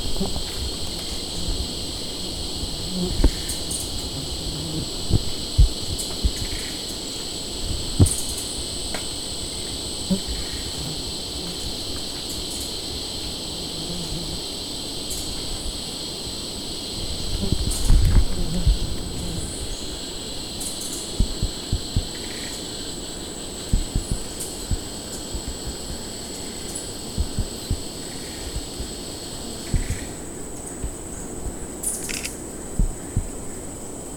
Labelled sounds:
Green-and-gold Tanager (Tangara schrankii)
- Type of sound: song
- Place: Bella Vista, Orito, Putumayo, Colombia
- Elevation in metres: 650
- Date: 2012-09-16 10:30